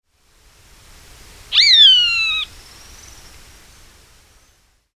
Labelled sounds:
Roadside Hawk (Rupornis magnirostris)
- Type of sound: flight call
- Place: Queimados, Rio de Janeiro, Brazil
- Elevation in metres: 60
- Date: 2020-08-23 10:38